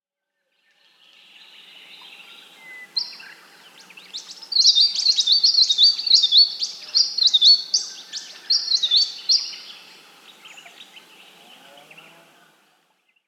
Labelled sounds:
Eastern Spinebill (Acanthorhynchus tenuirostris)
- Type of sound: song
- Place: Dunn's Swamp, Wollemi National Park, New South Wales, Australia
- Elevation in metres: 650
- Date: 2016-10-24 17:00